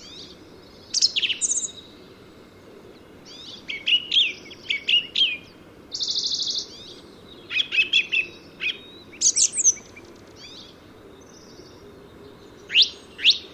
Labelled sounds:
Song Thrush (Turdus philomelos)
- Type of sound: song